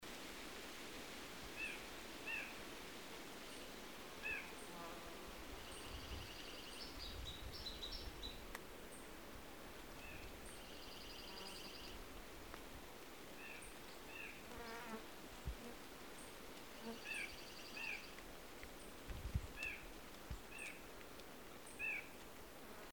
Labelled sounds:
White-breasted Nuthatch (Sitta carolinensis)
- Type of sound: call
- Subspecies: alexandrae
- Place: Observatorio area, Sierra San Pedro Martir, Baja California, Mexico
- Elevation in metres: 2400
- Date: 2001-06-15